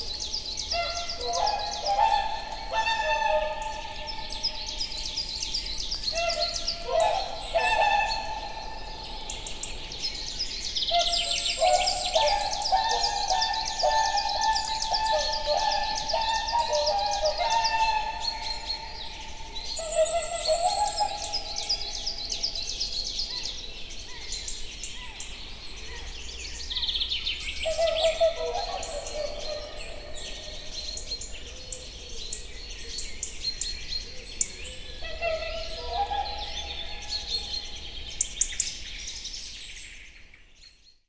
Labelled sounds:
Whooper Swan (Cygnus cygnus)